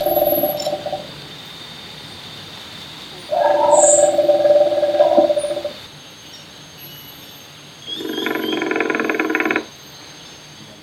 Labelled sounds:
Buff-necked Woodpecker (Meiglyptes tukki)
- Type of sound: drumming, some background human voice
- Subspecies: tukki
- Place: Larut Dan Matang (near Taiping), Perak, Malaysia
- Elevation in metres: 50
- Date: 2019-02-18 11:30
- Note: Saw a pair foraging today. Both sexes are involved in drumming and we heard many episodes today, mainly produced by the female. A short segment of edited and amplified drumming record is here. Drumming was of variable lengths and notes - lasting 1.5 seconds (32 notes) to 2.5 seconds (45 notes). The quality of the notes depended on the tree used. It could rising in tempo or variable